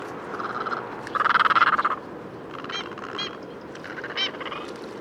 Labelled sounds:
Great Egret (Ardea alba)
- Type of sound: flight call
- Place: Budai Township, Taiwan
- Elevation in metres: 0
- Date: 2020-11-04 10:00